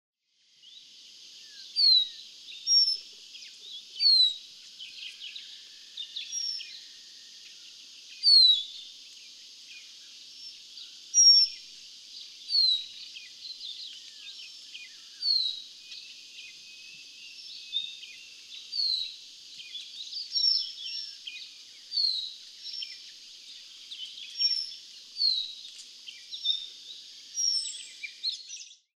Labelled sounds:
Ruaha Chat (Myrmecocichla collaris)
- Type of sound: call
- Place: Road south of Mbala, Northern Province, Zambia
- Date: 2016-09-16 06:00